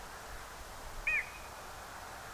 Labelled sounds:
Little Bittern (Ixobrychus minutus)
- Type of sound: nocturnal flight call
- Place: Arrondissement de Poitiers (near Liniers), Vienne, Nouvelle-Aquitaine, France
- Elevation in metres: 130
- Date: 2022-03-29 23:00